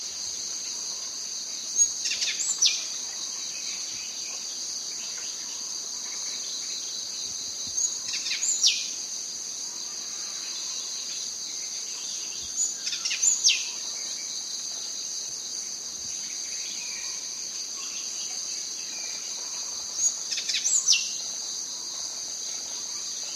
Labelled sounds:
White-bellied Bush Chat (Saxicola gutturalis)
- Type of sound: call
- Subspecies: gutturalis
- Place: Lake Welenas, Welalahu, Manufahi, East Timor
- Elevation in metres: 40
- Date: 2005-06-12 08:05